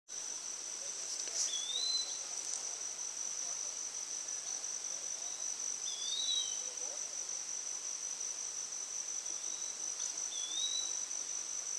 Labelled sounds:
Eastern Wood Pewee (Contopus virens)
- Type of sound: call
- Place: Rastrojitos, Santa Rita de Copán, Honduras
- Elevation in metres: 850
- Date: 2014-10-10 10:30